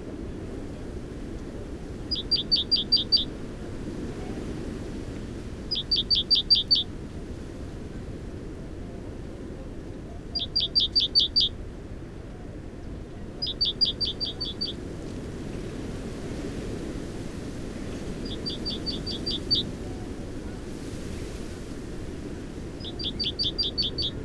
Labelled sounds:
Great Tit (Parus major)
- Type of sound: call